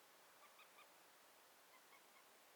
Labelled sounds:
Common Moorhen (Gallinula chloropus)
- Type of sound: nocturnal flight call
- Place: Hel, Powiat pucki, Pomorskie, Poland
- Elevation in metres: 25
- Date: 2021-04-28 03:08